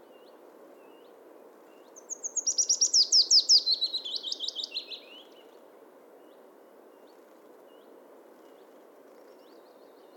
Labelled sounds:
Willow Warbler (Phylloscopus trochilus)
- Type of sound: song